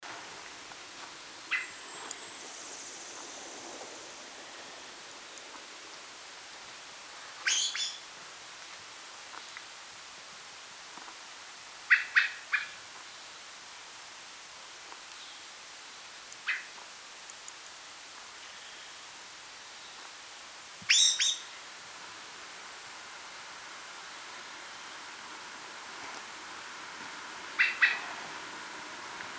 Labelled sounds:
Black-throated Thrush (Turdus atrogularis)
- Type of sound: call
- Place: Chele La, Haa, Bhutan
- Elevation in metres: 3800
- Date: 2019-11-18 06:35